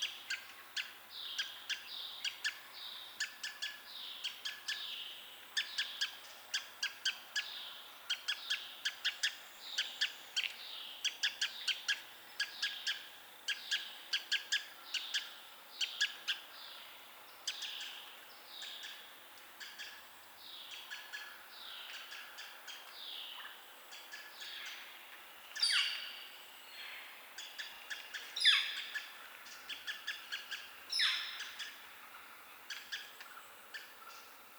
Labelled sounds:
Winter Wren (Troglodytes hiemalis)
- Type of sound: call